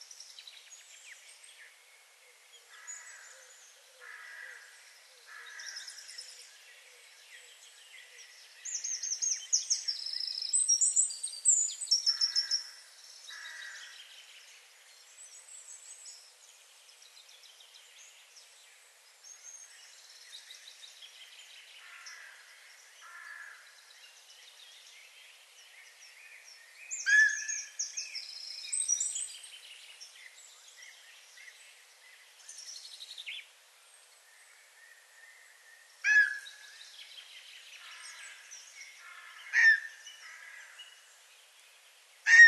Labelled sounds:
Greater Spotted Eagle (Clanga clanga)
- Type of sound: call